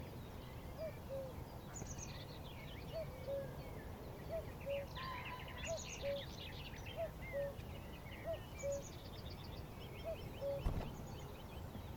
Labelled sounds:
Common Cuckoo (Cuculus canorus)
- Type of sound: song
- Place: Peine (near Edemissen), Niedersachsen, Germany
- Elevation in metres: 60
- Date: 2021-05-09 07:25